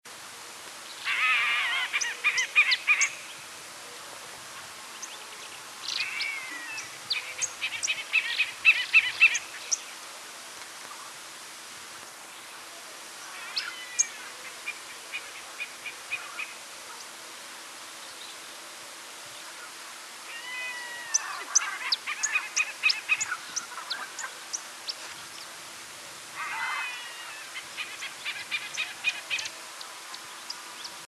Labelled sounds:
White-tailed Hawk (Geranoaetus albicaudatus)
- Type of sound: call
- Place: Parque Nacional das Emas, Mineiros, Goiás, Brazil
- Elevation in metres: 830
- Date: 2007-07-04 9:00
- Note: DCB 580-8, flight and perched